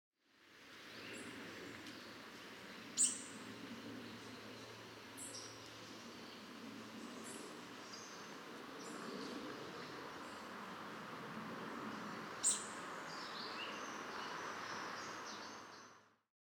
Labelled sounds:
Yellow-margined Flatbill (Tolmomyias flavotectus)
- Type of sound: call
- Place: Plantation trail, Panama
- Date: 2015-02-21 10:00